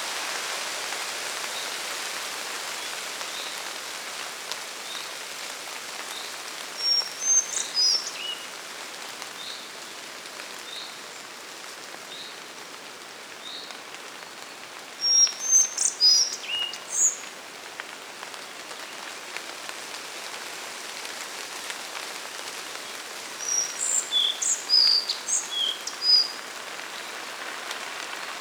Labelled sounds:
Collared Flycatcher (Ficedula albicollis)
- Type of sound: song